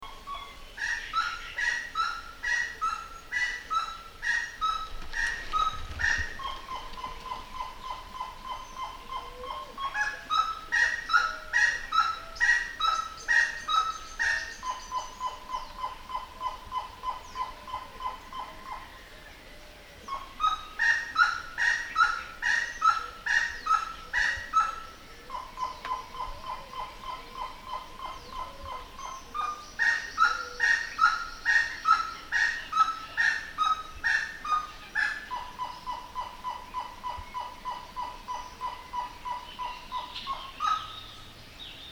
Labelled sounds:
Grey-cowled Wood Rail (Aramides cajaneus)
- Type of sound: song
- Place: Reserva Ecológica dos Petroleiros, Tinguá, Nova Iguaçu, RJ, Brazil
- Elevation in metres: 110
- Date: 2016-10-09 11:00
- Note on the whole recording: RPPN Sindipetro Caxias